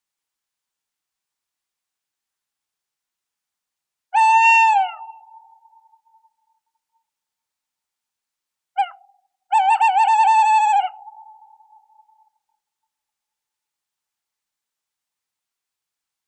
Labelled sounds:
Tawny Owl (Strix aluco)
- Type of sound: song